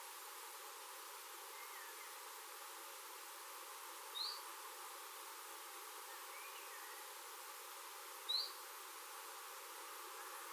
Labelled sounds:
Common Chiffchaff (Phylloscopus collybita)
- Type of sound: call